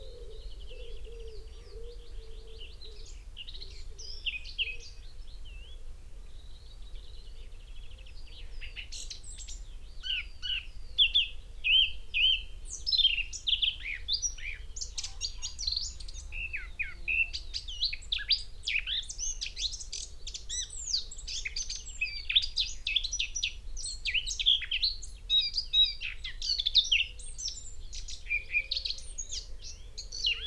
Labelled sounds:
Eurasian Blackcap (Sylvia atricapilla)
- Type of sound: song